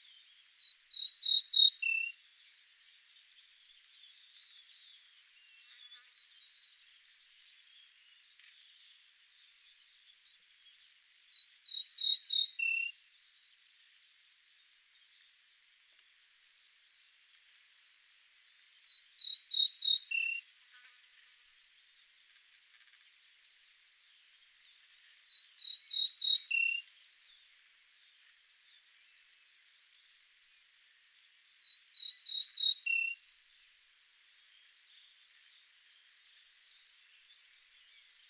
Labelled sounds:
Ortolan Bunting (Emberiza hortulana)
- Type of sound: song